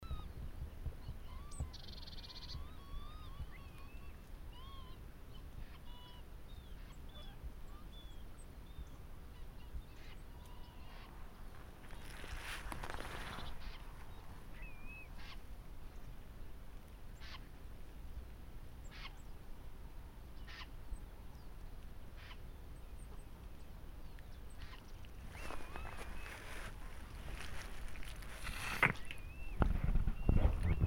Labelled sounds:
Grey Plover (Pluvialis squatarola)
- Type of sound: call
- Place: Gmina Świątki, olsztyński, Warmińsko-Mazurskie, Poland
- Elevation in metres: 110
- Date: 2020-10-11 09:30